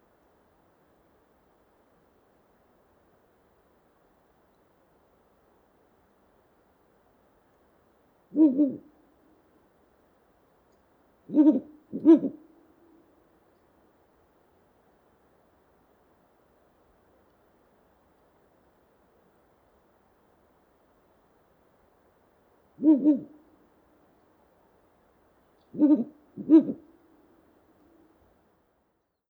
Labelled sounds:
Ural Owl (Strix uralensis)
- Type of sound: song